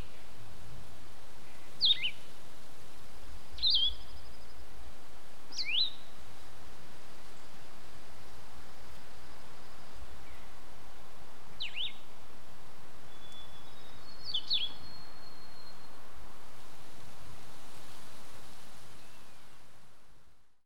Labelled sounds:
Blue-headed Vireo (Vireo solitarius)